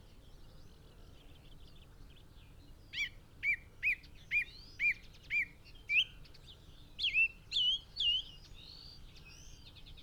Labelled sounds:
Song Thrush (Turdus philomelos)
- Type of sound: song